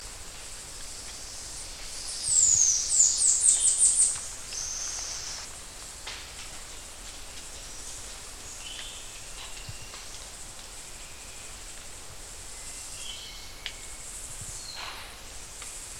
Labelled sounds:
Montane Woodcreeper (Lepidocolaptes lacrymiger)
- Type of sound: song
- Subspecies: aequatorialis
- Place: San Isidro lodge, Napo, Ecuador
- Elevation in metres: 1800
- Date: 2006-02-21 16:30